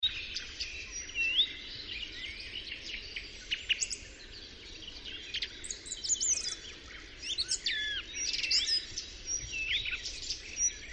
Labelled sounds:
Blyth's Reed Warbler (Acrocephalus dumetorum)
- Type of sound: song
- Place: Knivsta, Uppsala län, Sweden
- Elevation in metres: 10
- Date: 2015-06-05 03:00